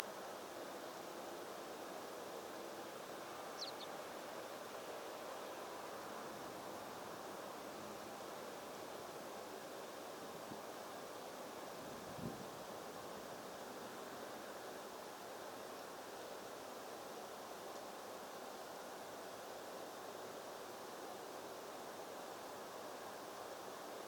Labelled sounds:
Tawny Pipit (Anthus campestris)
- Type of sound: nocturnal flight call
- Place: Tarnos, Landes, Nouvelle-Aquitaine, France
- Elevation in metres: 40
- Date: 2022-08-31 06:05